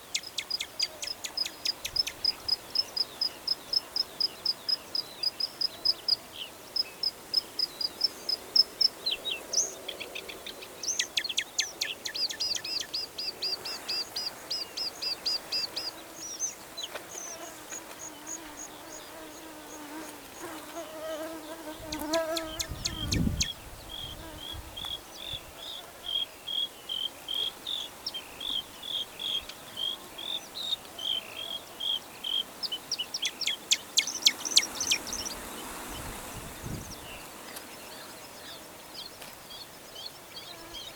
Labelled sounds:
Bluethroat (Luscinia svecica)
- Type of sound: song